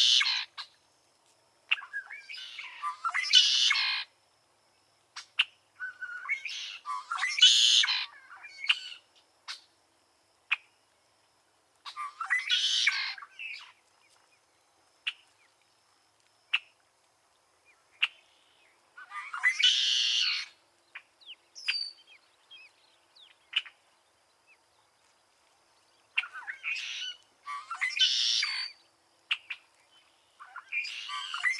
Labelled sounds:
Red-winged Blackbird (Agelaius phoeniceus)